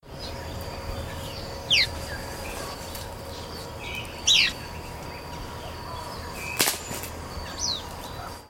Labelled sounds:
White-bearded Manakin (Manacus manacus)
- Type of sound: call
- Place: Altamira Edo Barinas, Venezuela
- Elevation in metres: 750
- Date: 2012-11-22 00:00